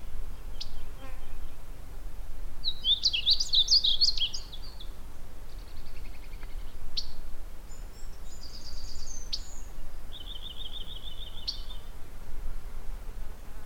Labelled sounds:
Painted Bunting (Passerina ciris)